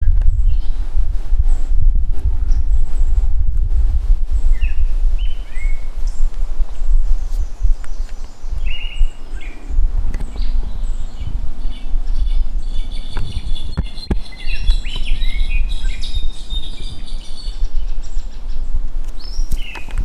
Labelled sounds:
Black Thrush (Turdus infuscatus)
- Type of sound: song
- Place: Volcancillo, Mexico
- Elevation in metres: 3000
- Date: 2012-06-20 11:00